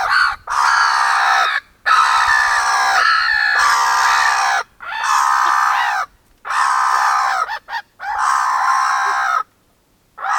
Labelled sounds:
Black-headed Gull (Chroicocephalus ridibundus)